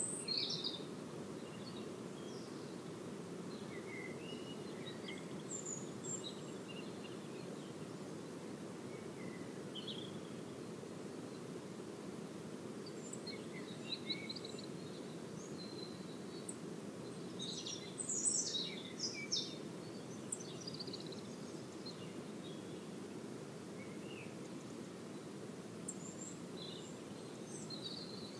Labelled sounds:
European Robin (Erithacus rubecula)